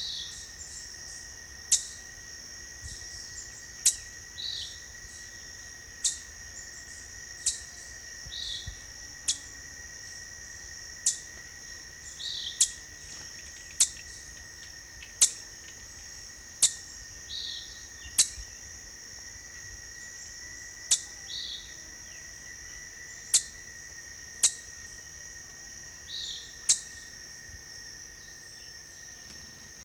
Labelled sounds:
Swallow Tanager (Tersina viridis)
- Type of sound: call